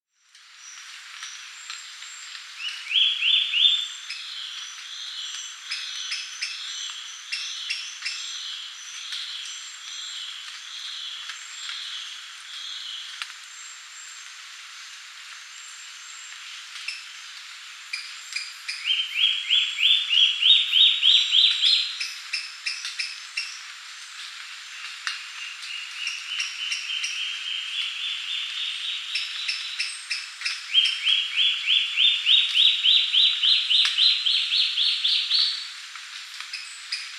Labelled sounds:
Wing-banded Antbird (Myrmornis torquata)
- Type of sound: song
- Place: Rio Grande area, Bolivar, Venezuela
- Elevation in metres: 100
- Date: 1994-02-13
- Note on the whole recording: ID certainty 90%. (Archiv. tape 7 side A track 35 seq. A)